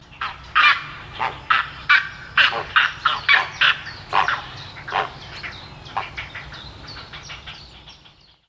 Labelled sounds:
Grey Heron (Ardea cinerea)
- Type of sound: call
- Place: Matsalu, Lihula Parish, Lääne County, Estonia
- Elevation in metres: 20
- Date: 2008-05-03 06:30